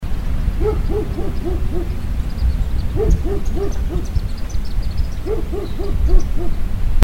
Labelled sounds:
Sick's Swift (Chaetura meridionalis)
- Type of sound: song
- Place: Ijuí, Rio Grande do Sul, Brazil
- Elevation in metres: 320
- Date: 2011-03-30 09:30
- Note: FNJV 30192